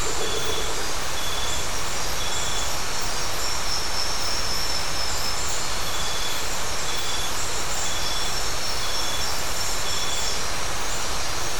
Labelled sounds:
Band-bellied Owl (Pulsatrix melanota)
- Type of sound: song